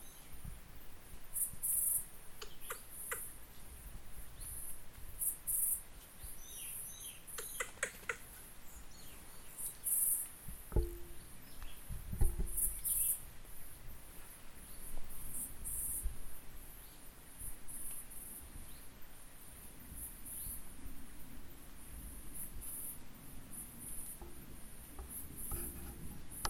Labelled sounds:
Andean Motmot (Momotus aequatorialis)